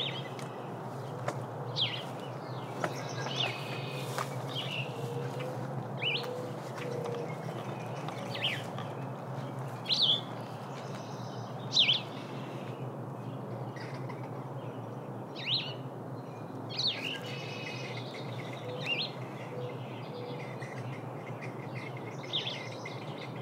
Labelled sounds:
Plumbeous Vireo (Vireo plumbeus)
- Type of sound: song